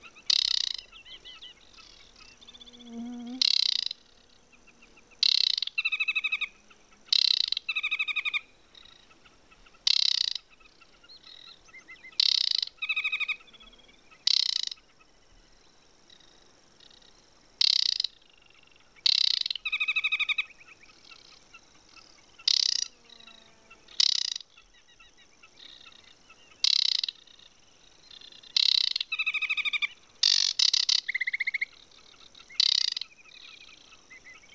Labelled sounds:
Aquatic Warbler (Acrocephalus paludicola)
- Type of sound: song